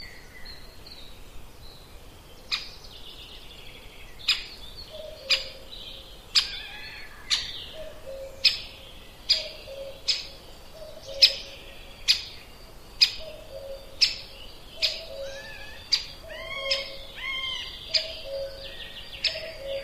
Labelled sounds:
Great Spotted Woodpecker (Dendrocopos major)
- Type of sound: call
- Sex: female
- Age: adult
- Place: Arrondissement de Châtellerault (near Berthegon), Vienne, Nouvelle-Aquitaine, France
- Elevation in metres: 80
- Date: 2021-04-28 13:30